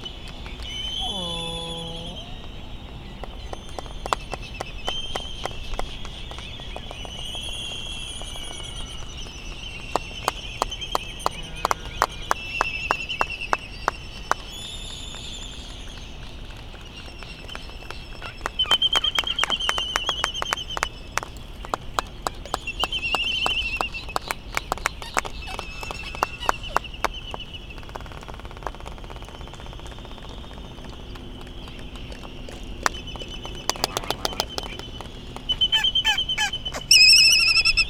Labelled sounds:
Laysan Albatross (Phoebastria immutabilis)